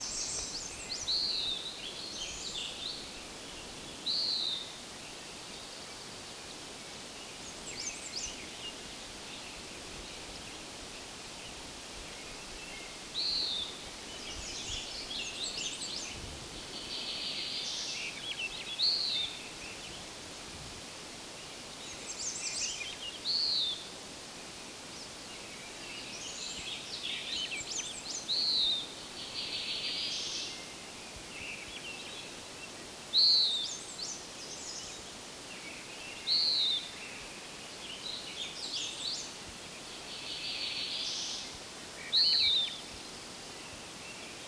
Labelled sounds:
Western Wood Pewee (Contopus sordidulus)
- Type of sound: song
- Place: Big Prairie, GNP, Flathead County, Montana, United States
- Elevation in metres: 1100
- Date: 2017-06-16 14:16